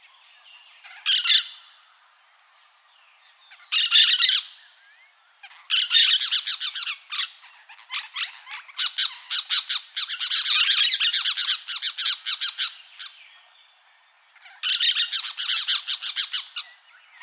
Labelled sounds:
Grey-cheeked Parakeet (Brotogeris pyrrhoptera)
- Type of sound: call
- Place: Jorupe reserve, east of Macará, Loja, Ecuador
- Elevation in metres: 700
- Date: 2015-01-19 10:00